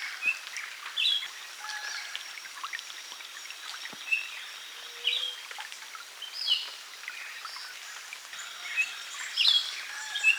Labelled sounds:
Yellow Oriole (Icterus nigrogularis)